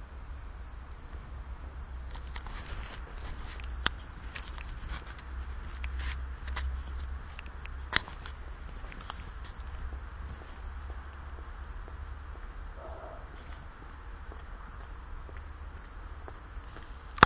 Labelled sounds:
Great Tit (Parus major)
- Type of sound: song